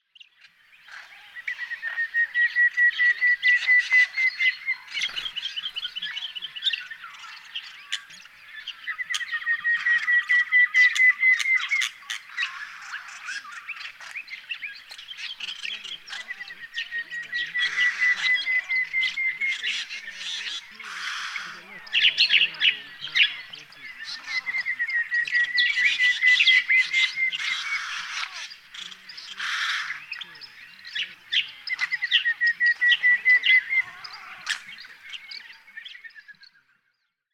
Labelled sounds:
Pallid Cuckoo (Cacomantis pallidus)
- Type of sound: song
- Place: Bowra Station, near Cunnamulla, Queensland, Australia
- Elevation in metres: 200
- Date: 2015-10-15 09:30
- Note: Also many background calls from woodswallow species (probably Masked, White-browed & White-breasted)